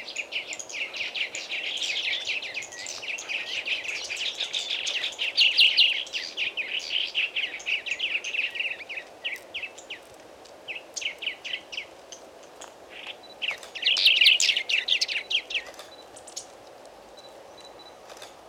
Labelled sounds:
Green-capped Eremomela (Eremomela scotops)
- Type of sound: call